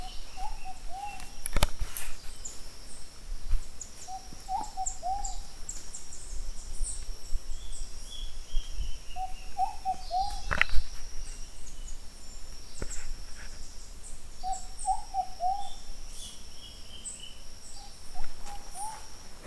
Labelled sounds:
Short-billed Pigeon (Patagioenas nigrirostris)
- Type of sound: call
- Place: El Copal Reserve, Costa Rica
- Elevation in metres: 1000
- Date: 2020-03-11 09:30